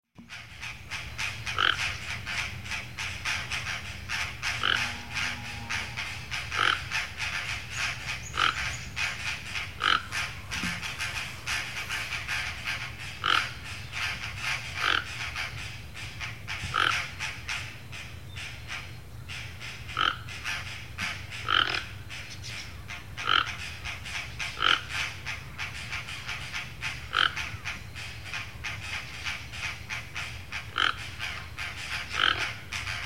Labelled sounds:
Toco Toucan (Ramphastos toco)
- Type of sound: call
- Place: Eldorado, Mato Grosso do Sul state, Brazil
- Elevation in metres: 340
- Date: 2008-07-08 15:32